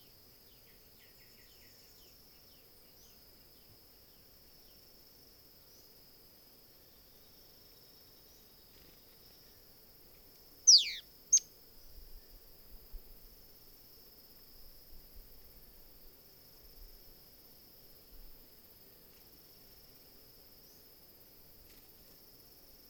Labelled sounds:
Greenish Elaenia (Myiopagis viridicata)
- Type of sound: song